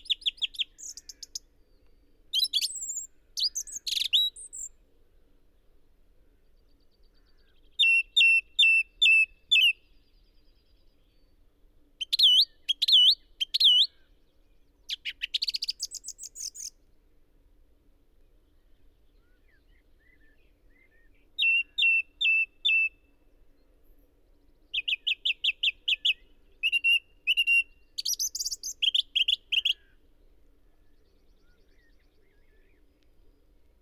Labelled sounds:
Song Thrush (Turdus philomelos)
- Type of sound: song